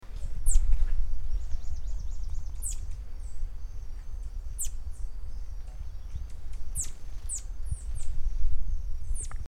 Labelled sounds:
Golden Tanager (Tangara arthus)
- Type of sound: call
- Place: Finca Costa Rica, Amalfi, Antioquia, Colombia
- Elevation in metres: 1800
- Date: 2008-02-07 09:45
- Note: Always a stunner!